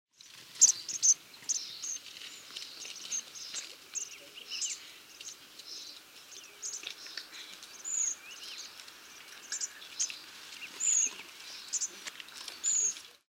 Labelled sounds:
White-browed Tit-warbler (Leptopoecile sophiae)
- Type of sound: call
- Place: Monastery south of Lhasa, China
- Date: 2019-07-24 10:00